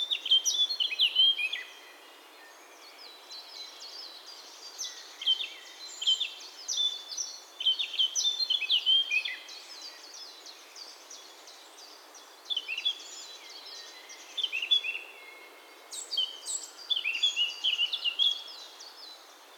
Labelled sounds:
Eurasian Blackcap (Sylvia atricapilla)
- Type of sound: song